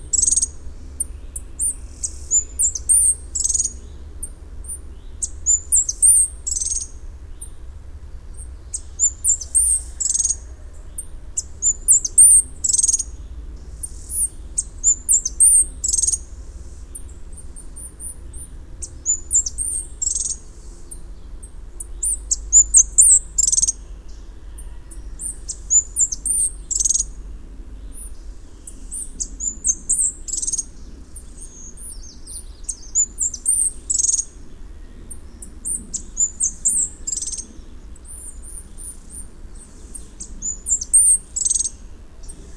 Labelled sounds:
Green-striped Brushfinch (Arremon virenticeps)
- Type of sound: song